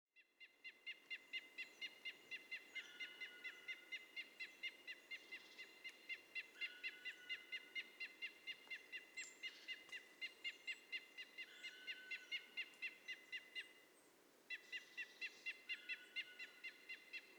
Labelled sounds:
Red Crossbill (Loxia curvirostra)
- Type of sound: alarm call, call, excitement call
- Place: Tivedens National Park, Västergötland, Sweden
- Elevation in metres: 170
- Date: 2016-03-13 08:35